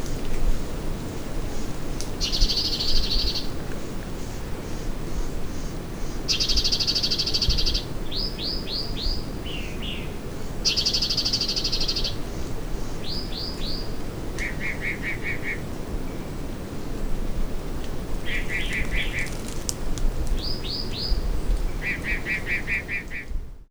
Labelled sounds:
Mangrove Vireo (Vireo pallens)
- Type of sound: call